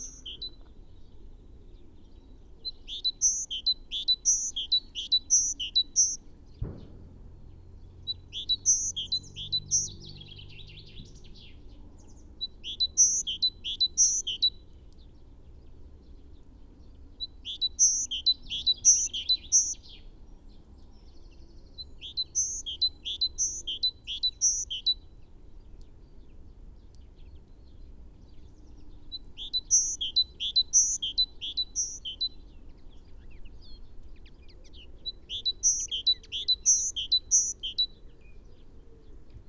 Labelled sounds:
Great Tit (Parus major)
- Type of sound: call, song
- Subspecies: newtoni
- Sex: male
- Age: adult
- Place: Ryedale District (near West Lutton), North Yorkshire, England, United Kingdom
- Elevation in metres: 100
- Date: 2022-03-08 07:47
- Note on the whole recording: Great tit song ... call ... not edited ... background noise